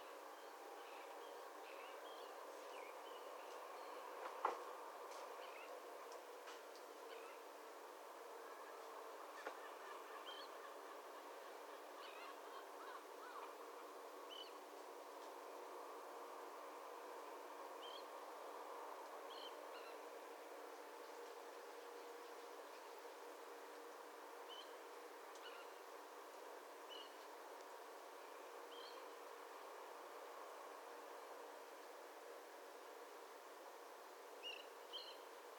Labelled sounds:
Sandwich Tern (Thalasseus sandvicensis)
- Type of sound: nocturnal flight call